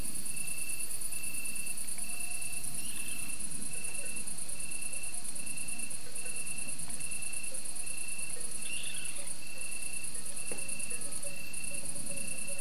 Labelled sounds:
Water Rail (Rallus aquaticus)
- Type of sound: nocturnal flight call
- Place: Sare, Pyrénées-Atlantiques, Nouvelle-Aquitaine, France
- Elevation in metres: 440
- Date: 2022-08-24 01:36
- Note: Projet Vol de Nuit - LPO